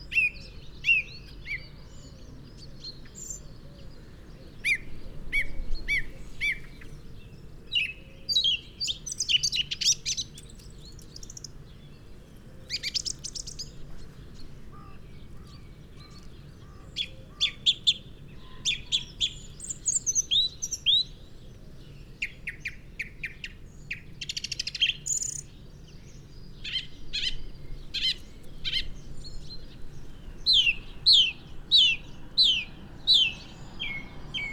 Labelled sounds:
Song Thrush (Turdus philomelos)
- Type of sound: song